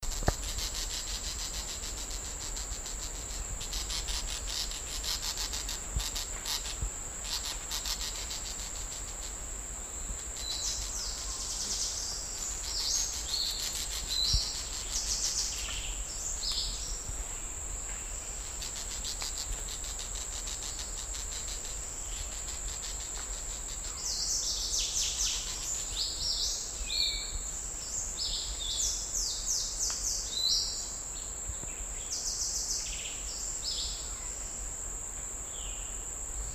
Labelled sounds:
Sao Tome Paradise Flycatcher (Terpsiphone atrochalybeia)
- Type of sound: call
- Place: Monte Carmo, Sao Tome
- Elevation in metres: 130
- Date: 2016-08-11 12:24